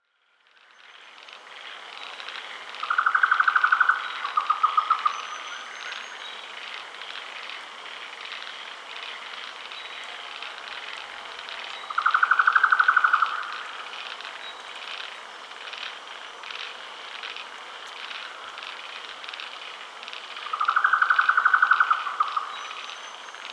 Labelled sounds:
Yellow-throated Honeyeater (Nesoptilotis flavicollis)
- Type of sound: call
- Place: Bay of Fires Conservation Area, Tasmania, Australia
- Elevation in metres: 50
- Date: 2014-11-18 07:00